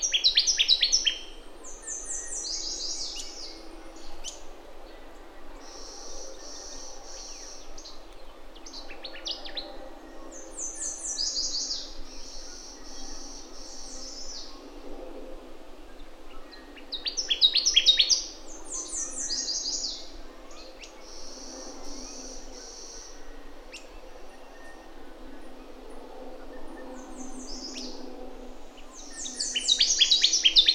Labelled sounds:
Connecticut Warbler (Oporornis agilis)
- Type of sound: song